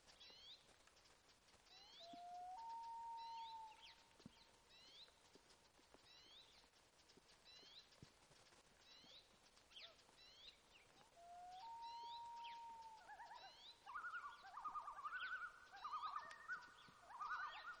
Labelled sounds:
Common Loon (Gavia immer)
- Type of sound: call
- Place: Nutuvukti Lake North, Alaska, United States
- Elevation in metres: 206
- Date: 2014-07-11